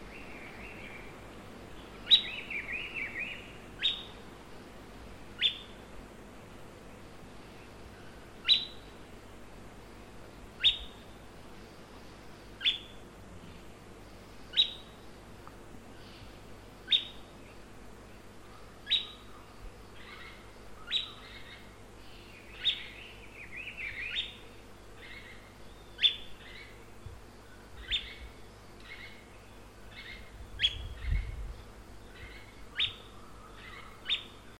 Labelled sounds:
Olivaceous Woodcreeper (Sittasomus griseicapillus)
- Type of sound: call